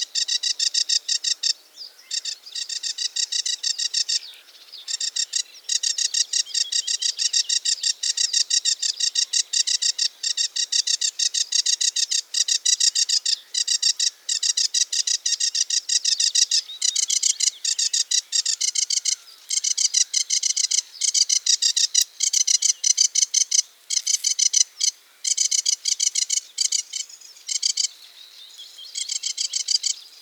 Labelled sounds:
Sedge Warbler (Acrocephalus schoenobaenus)